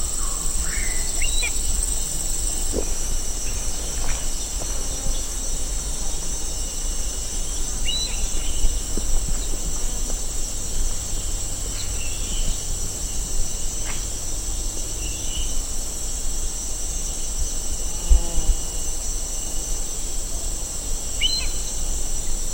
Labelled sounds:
Blyth's Hawk-Eagle (Nisaetus alboniger)
- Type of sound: flight call, song
- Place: Paya Maga, Sarawak, Borneo, Malaysia
- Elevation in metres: 1200
- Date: 2014-11-02 10:00